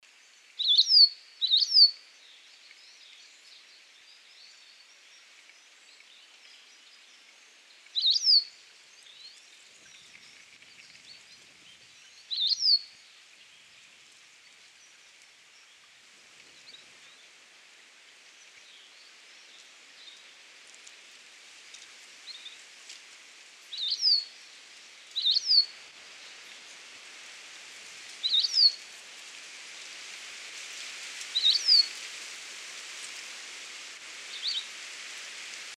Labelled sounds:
Protea Canary (Crithagra leucoptera)
- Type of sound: song
- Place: Kransvleipoort, Western Cape, South Africa
- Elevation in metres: 300
- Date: 2019-10-21 15:08